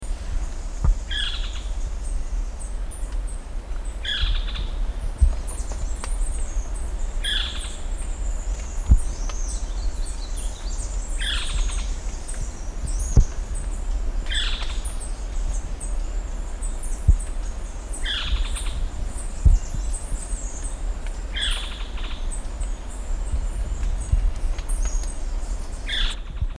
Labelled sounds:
Masked Trogon (Trogon personatus)
- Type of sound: call
- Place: Bellavista, Tandayapa, Ecuador
- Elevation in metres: 2300
- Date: 2005-03-09 10:00